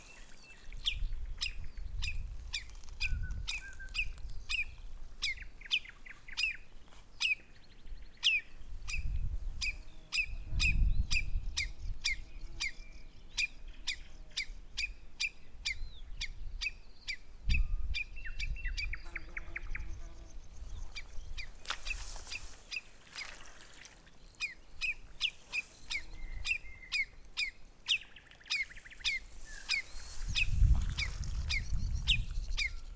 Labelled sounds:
Common Redshank (Tringa totanus)
- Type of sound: alarm call
- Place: Mścichy, Gmina Radziłów, grajewski, podlaskie, Poland
- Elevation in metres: 100
- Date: 2017-06-06 12:00
- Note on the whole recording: flying and sitting